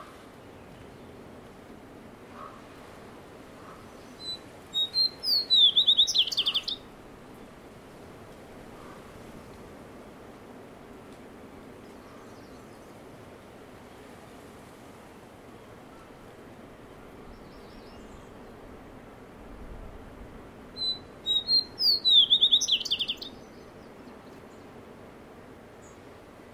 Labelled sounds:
Red Fox Sparrow (Passerella iliaca)
- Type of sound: song
- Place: Bon Portage Island (near Shag Harbour), Shelburne County, Nova Scotia, Canada
- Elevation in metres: 4
- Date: 2017-06-19 6:53